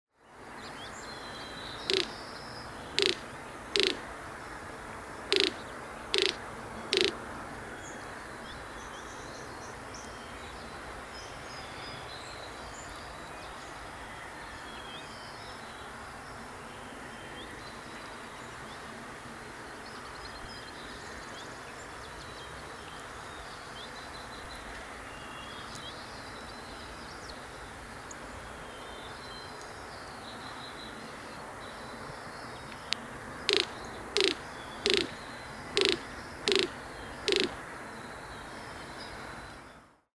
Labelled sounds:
Greater Roadrunner (Geococcyx californianus)
- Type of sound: call
- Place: Tijuana River Valley, Sunset Park, San Diego, California, United States
- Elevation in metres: 10
- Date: 2020-03-24 09:58